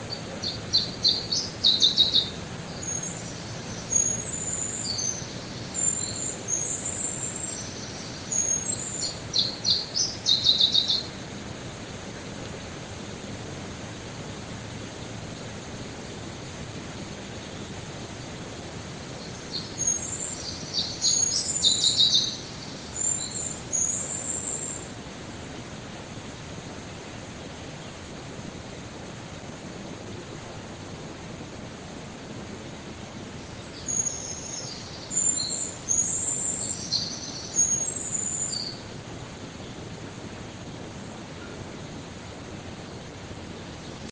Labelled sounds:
Iberian Chiffchaff (Phylloscopus ibericus)
- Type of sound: song
- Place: Gijón (near Deva), Asturias, Principado de Asturias, Spain
- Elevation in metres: 180
- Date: 2020-07-09 8:12
- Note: Grabado en bosque mixto